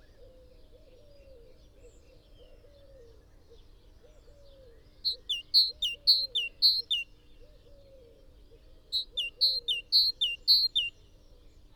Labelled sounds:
Great Tit (Parus major)
- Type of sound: call